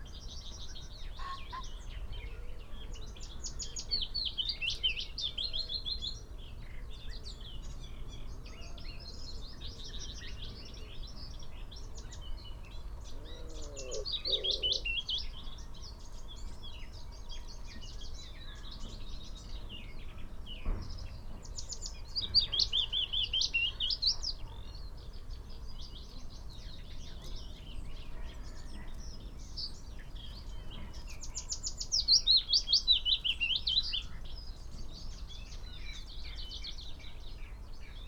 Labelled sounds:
Willow Warbler (Phylloscopus trochilus)
- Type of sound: song